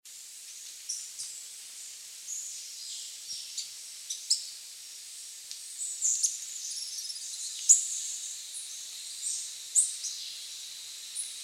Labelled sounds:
Red-necked Tanager (Tangara cyanocephala)
- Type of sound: call,begging call
- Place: Estação Ecológica de Murici, Murici, Alagoas, Brazil
- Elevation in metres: 550
- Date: 2019-02-25 14:30
- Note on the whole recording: DCB 755-5, calls issued by adults, and begging call by fledlings about 25 days old